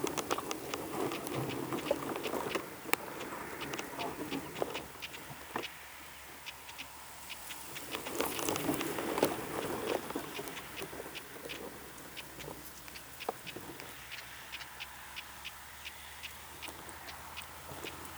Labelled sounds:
Booted Warbler (Iduna caligata)